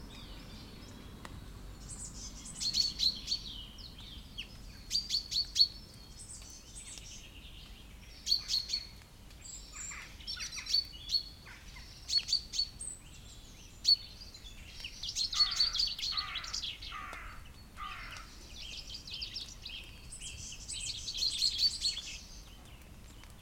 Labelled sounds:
Common Chaffinch (Fringilla coelebs)
- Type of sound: call, song
- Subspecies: coelebs
- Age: adult
- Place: Ryedale District, (near Helperthorpe), North Yorkshire, England, United Kingdom
- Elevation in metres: 90
- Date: 2020-02-20 07:07
- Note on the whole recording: Chaffinch call ... song ... Rode lavaliers to LS 14 ... not filtered ... background noise ... rain ... lav mics clipped to twigs ... taken from extended recording